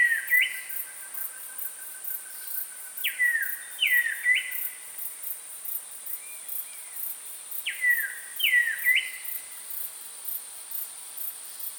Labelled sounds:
African Emerald Cuckoo (Chrysococcyx cupreus)
- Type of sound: song